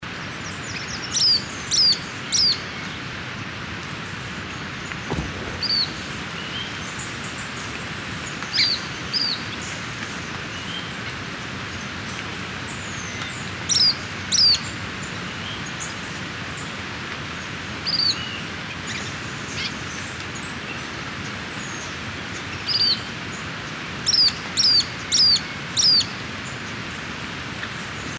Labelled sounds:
Lemon-browed Flycatcher (Conopias cinchoneti)
- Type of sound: call
- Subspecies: cinchoneti
- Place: Napo: 'Cabañas San Isidro', 1-2 km SW Cosanga, Ecuador
- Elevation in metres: 2100
- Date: 1997-03-11